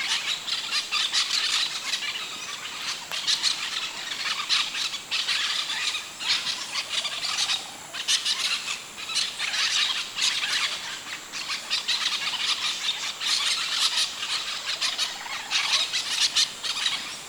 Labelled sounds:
Brown-throated Parakeet (Eupsittula pertinax)
- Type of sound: song